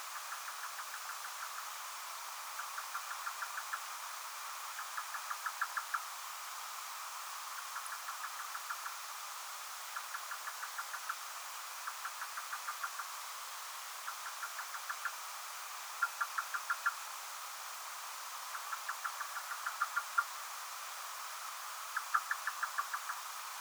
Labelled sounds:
Grey Nightjar (Caprimulgus jotaka)
- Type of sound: song